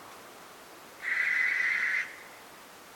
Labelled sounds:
Western Barn Owl (Tyto alba)
- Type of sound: flight call
- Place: Hasselt, Zwartewaterland, Overijssel, Netherlands
- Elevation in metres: 0
- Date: 2020-09-02 02:00